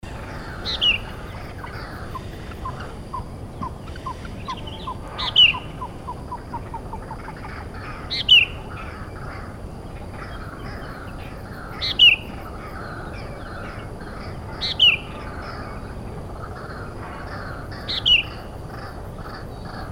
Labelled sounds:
Sooty-headed Bulbul (Pycnonotus aurigaster)
- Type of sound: song, , duetting song
- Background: white-breasted waterhen (Amaurornis phoenicurus), lesser coucal (Centropus bengalensis)
- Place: Punggol Bharat, Singapore
- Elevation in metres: 20
- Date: 2017-06-03 11:30